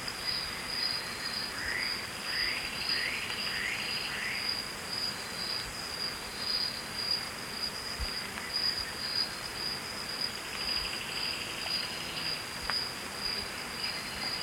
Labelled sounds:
Cryptic Treehunter (Cichlocolaptes mazarbarnetti)
- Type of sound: song